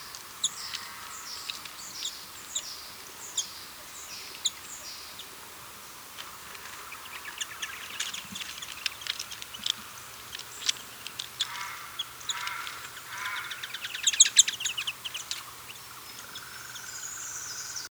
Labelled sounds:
Strong-billed Honeyeater (Melithreptus validirostris)
- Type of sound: call